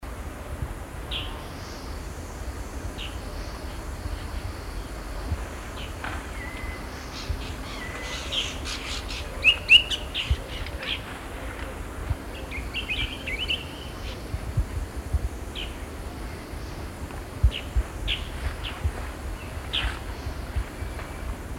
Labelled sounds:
Long-tailed Triller (Lalage leucopyga)
- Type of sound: call, song
- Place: Tawaitara 3 km E Kirakira, Makira, Solomon Islands
- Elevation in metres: 20
- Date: 2006-11-25 08:25
- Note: Tape ref. A 72-76